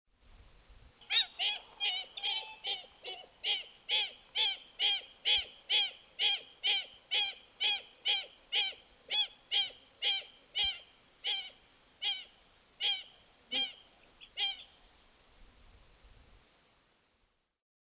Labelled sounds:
Wattled Jacana (Jacana jacana)
- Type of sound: call
- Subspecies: jacana
- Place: Lagunas del Cielo, Serrania de Acambuco, Tartagal, Salta, Argentina